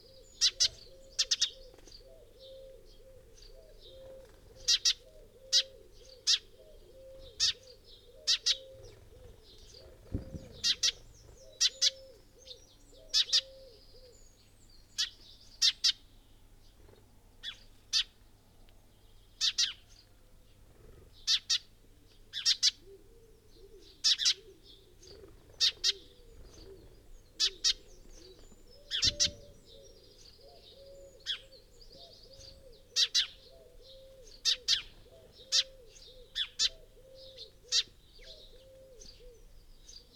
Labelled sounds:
Eurasian Tree Sparrow (Passer montanus)
- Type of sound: call